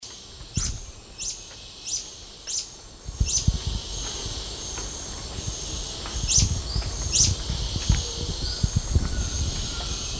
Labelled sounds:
Long-billed Hermit (Phaethornis longirostris)
- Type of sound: song
- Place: La Selva Biological Station, Sarapiqui, Heredia, Costa Rica
- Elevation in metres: 150
- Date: 2010-05-27 9:28